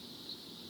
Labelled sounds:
European Pied Flycatcher (Ficedula hypoleuca)
- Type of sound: call, flight call, nocturnal flight call
- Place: Abrantes NFC1, Portugal
- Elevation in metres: 160
- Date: 2018-09-05 04:30